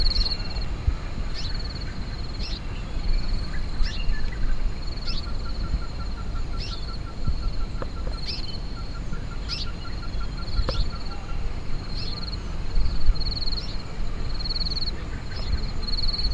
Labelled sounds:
Short-tailed Pipit (Anthus brachyurus)
- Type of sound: call
- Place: Oban, Djambala, Plateaux, Congo (Brazzaville)
- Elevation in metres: 340
- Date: 2023-04-27